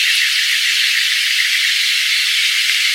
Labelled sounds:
Cactus Wren (Campylorhynchus brunneicapillus)
- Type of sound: song
- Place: Bill Williams River National Wildlife Refuge, Mohave/La Paz County, Arizona, United States
- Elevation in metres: 170
- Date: 2015-07-27 07:30
- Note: Amplification, low and high pass filters used